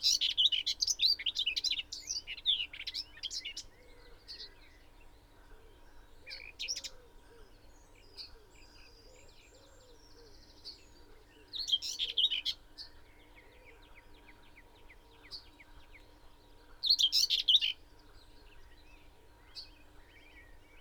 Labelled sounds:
Common Whitethroat (Curruca communis)
- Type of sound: song